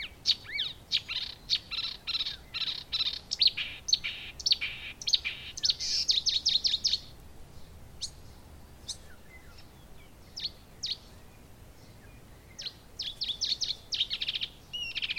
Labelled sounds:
Marsh Warbler (Acrocephalus palustris)